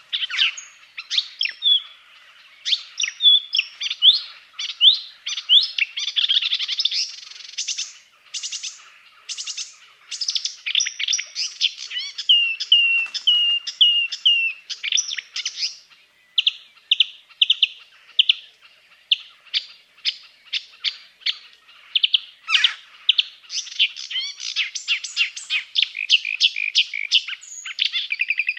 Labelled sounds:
Marsh Warbler (Acrocephalus palustris)
- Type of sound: song